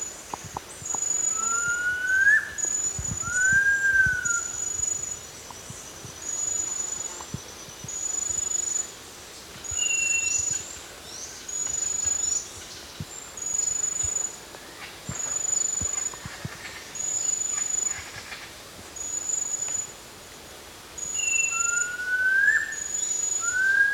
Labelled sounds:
Barred Puffbird (Nystalus radiatus)
- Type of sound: song